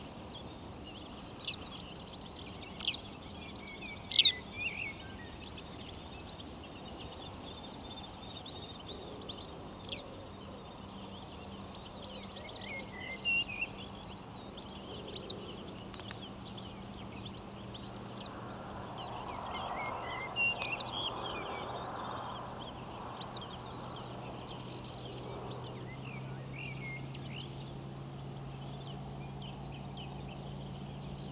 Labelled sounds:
Tawny Pipit (Anthus campestris)
- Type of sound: flight call
- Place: Leucate, Aude, Languedoc-Roussillon, France
- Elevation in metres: 40
- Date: 2018-02-18 08:00